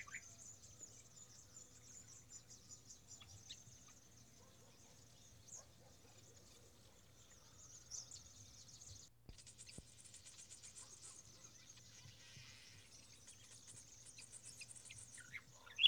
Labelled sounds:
Lesser Swamp Warbler (Acrocephalus gracilirostris)
- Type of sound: song